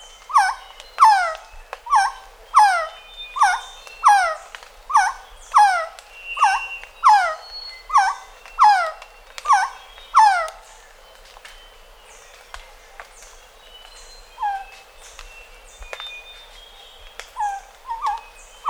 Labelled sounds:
Resplendent Quetzal (Pharomachrus mocinno)
- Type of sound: song